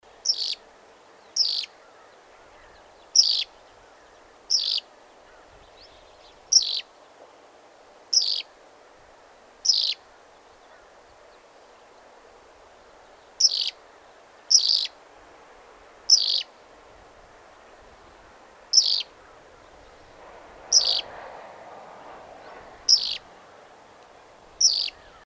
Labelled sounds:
Corn Bunting (Emberiza calandra)
- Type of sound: call
- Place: Timoneda d'Alfés, Lleida, Catalonia, Spain
- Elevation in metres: 190
- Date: 2018-01-27 10:15